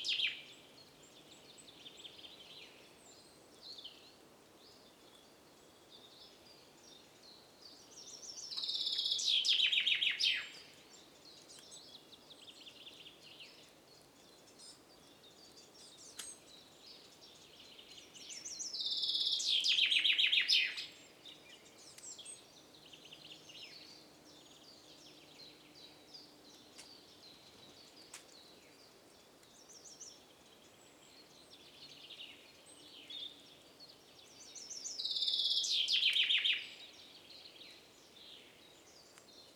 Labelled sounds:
Common Chaffinch (Fringilla coelebs)
- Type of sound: song